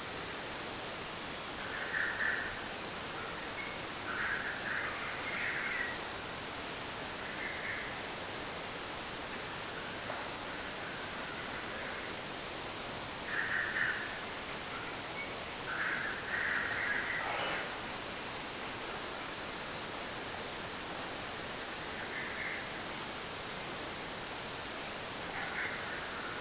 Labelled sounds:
Little Greenbul (Eurillas virens)
- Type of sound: call